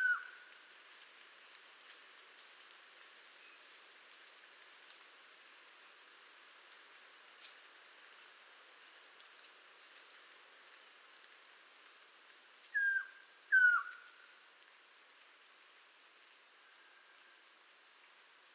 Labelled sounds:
Collared Trogon (Trogon collaris)
- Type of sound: song